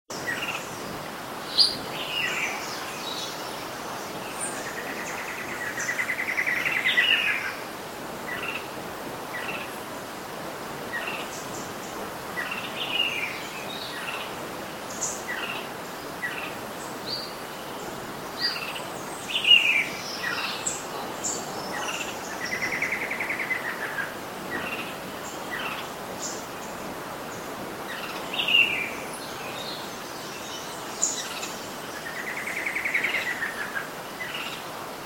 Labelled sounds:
Large-billed Antwren (Herpsilochmus longirostris)
- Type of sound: call, song
- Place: Santo Antônio do Leverger, Santo Antônio do Leverger, Mato Grosso, Brazil
- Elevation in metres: 150
- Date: 2013-08-14 10:00